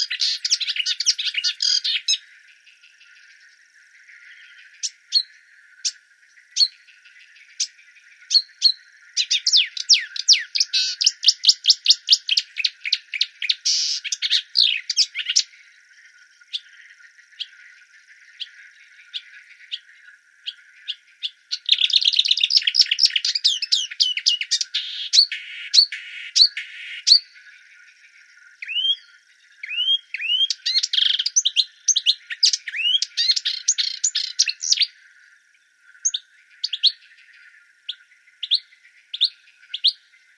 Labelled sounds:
Marsh Warbler (Acrocephalus palustris)
- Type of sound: song